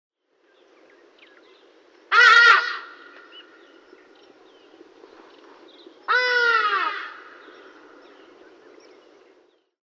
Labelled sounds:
Hadada Ibis (Bostrychia hagedash)
- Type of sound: call
- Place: Memel area, Free State, South Africa
- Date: 2014-10-25 15:00